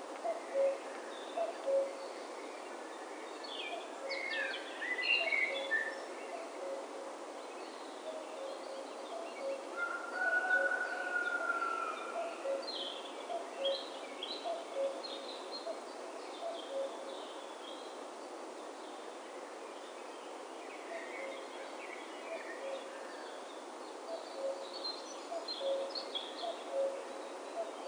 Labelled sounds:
Common Cuckoo (Cuculus canorus)
- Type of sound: song